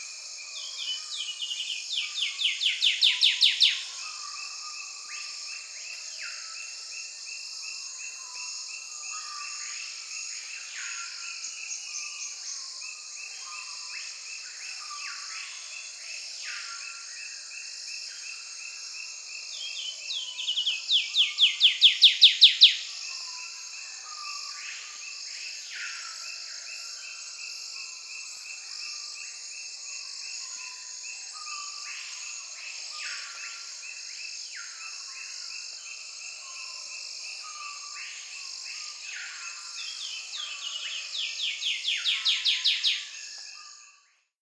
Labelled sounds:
Buff-rumped Warbler (Myiothlypis fulvicauda)
- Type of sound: song
- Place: Reserva Natural Palmarí, Rio Javarí, AM, Brazil
- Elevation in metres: 80
- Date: 2018-09-11 08:30